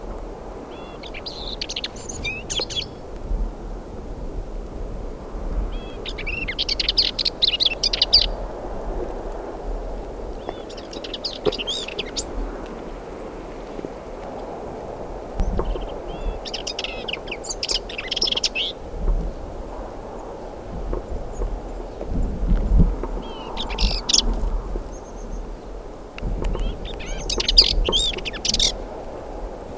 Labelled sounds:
Eastern Subalpine Warbler (Curruca cantillans)
- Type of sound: call
- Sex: male
- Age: adult
- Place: Conca de Barberà (near Santa Coloma de Queralt), Tarragona, Catalonia, Spain
- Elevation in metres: 750
- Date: 2022-04-10 13:07